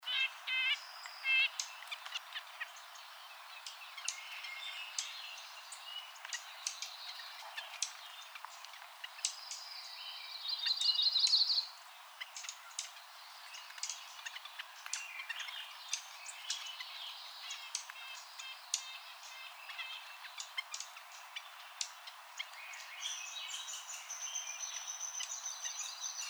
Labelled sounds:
Red-breasted Nuthatch (Sitta canadensis)
- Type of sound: call
- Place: Trout Creek, Wells Gray Provincial Park, British Columbia, Canada
- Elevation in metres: 750
- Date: 2014-06-28 05:46
- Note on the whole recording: group of at least seven, contact calls and calls; 1st recording of this group